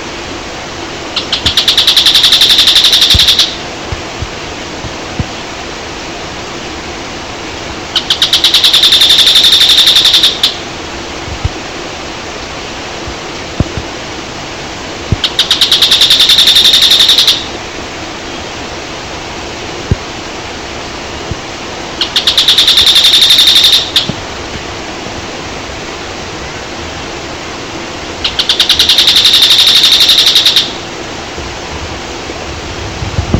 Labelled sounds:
Peruvian Treehunter (Thripadectes scrutator)
- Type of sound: Song